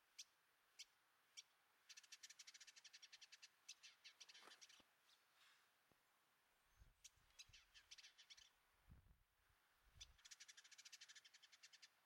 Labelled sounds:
Village Indigobird (Vidua chalybeata)
- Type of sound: song